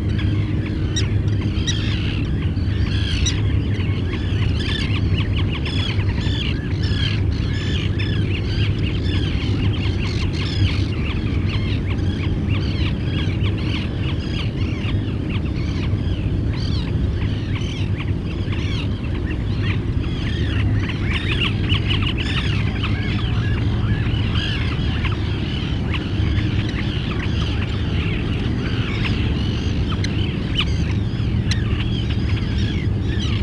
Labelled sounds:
Semipalmated Plover (Charadrius semipalmatus)
- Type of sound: call